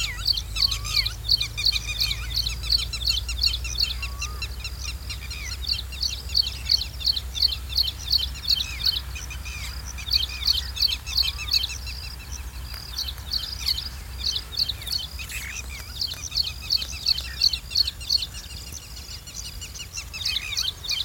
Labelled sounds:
Red-wattled Lapwing (Vanellus indicus)